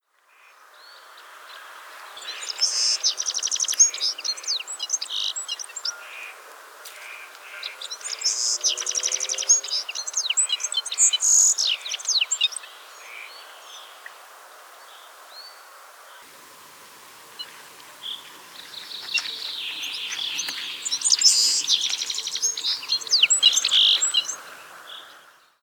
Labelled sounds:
Citril Finch (Carduelis citrinella)
- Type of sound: song
- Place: San Valentino Alla Muta, Bolzano, Trentino-Alto Adige/Südtirol, Italy
- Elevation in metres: 1500
- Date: 2012-06-23 12:00